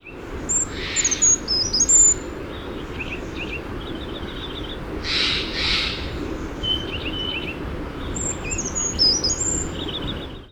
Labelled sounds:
Brown Creeper (Certhia americana)
- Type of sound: song
- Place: Atascadero, California, Cerro Alto Campground, United States
- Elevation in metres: 320
- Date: 2013-03-17 09:57